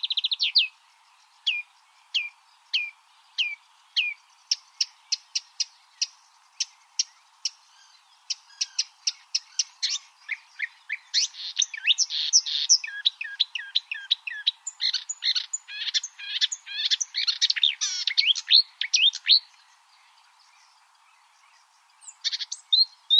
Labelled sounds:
Marsh Warbler (Acrocephalus palustris)
- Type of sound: song